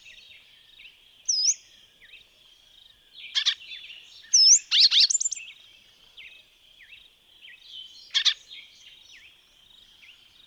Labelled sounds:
Oaxaca Sparrow (Aimophila notosticta)
- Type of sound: dawn song